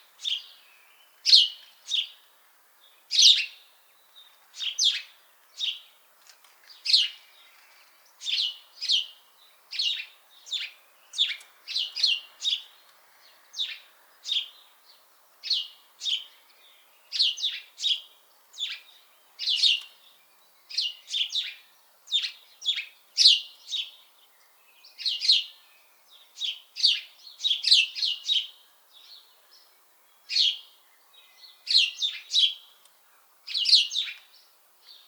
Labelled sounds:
House Sparrow (Passer domesticus)
- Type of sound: song